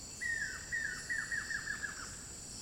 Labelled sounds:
Buff-throated Woodcreeper (Xiphorhynchus guttatus)
- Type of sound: call
- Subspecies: guttatoides
- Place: Feijó, Acre - Gleba Afluente, Brazil
- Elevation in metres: 220
- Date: 2017-08-14 06:30